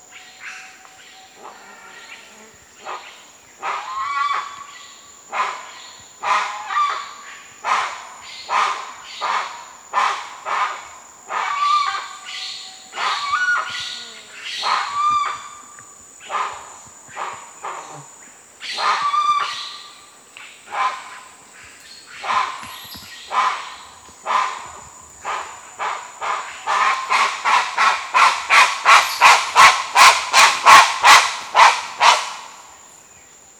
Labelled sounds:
Marail Guan (Penelope marail)
- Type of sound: call